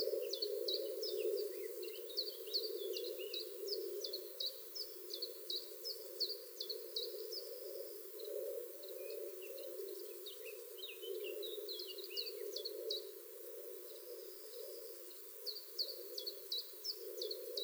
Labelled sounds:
Common Chiffchaff (Phylloscopus collybita)